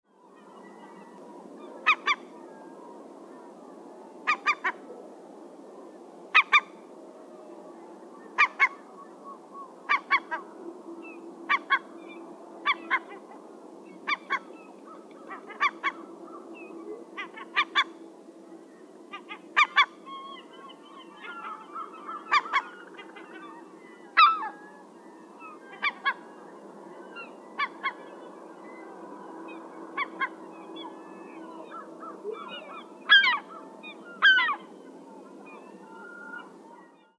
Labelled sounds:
American Herring Gull (Larus smithsonianus)
- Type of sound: flight call
- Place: Bon-Désir, La Haute-Côte-Nord, Québec, Canada
- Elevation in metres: 0
- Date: 2015-05-16 06:03
- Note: One adult calling in flight, then joined by a second individual. Habitat: mud flats, rocky flats